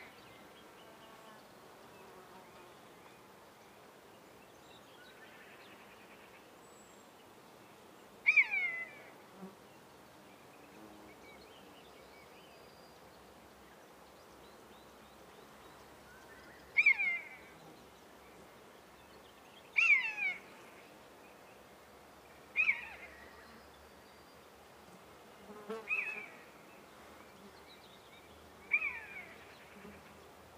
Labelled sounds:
Common Buzzard (Buteo buteo)
- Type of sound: call